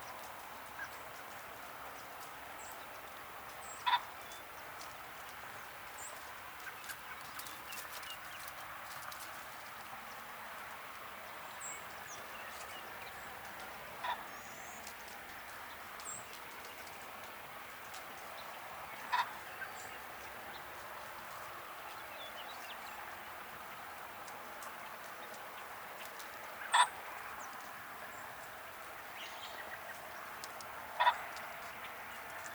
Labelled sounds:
Common Pheasant (Phasianus colchicus)
- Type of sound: call